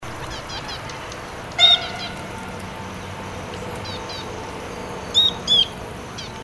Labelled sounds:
Ashy Prinia (Prinia socialis)
- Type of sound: song
- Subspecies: stewarti
- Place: Sultanpur Bird Sanctuary, India
- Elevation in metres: 220
- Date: 2012-11-02 11:30